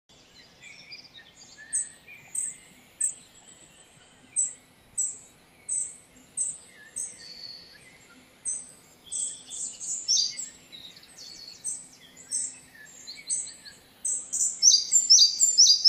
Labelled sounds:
Red-breasted Flycatcher (Ficedula parva)
- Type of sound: song
- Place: Oder-Spree (near Grunow-Dammendorf), Brandenburg, Germany
- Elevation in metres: 80
- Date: 2019-05-24 06:26